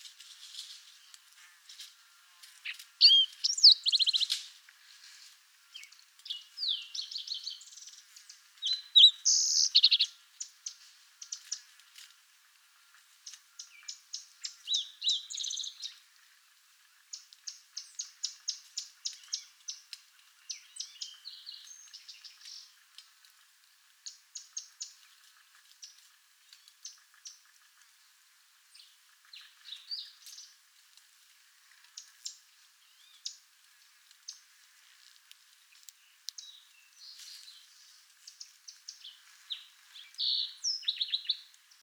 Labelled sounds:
Green-tailed Towhee (Pipilo chlorurus)
- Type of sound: song